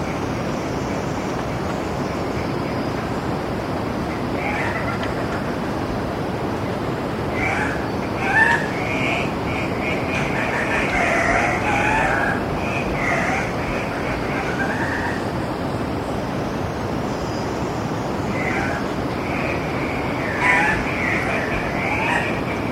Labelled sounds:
Andean Cock-of-the-rock (Rupicola peruvianus)
- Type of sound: calling at lek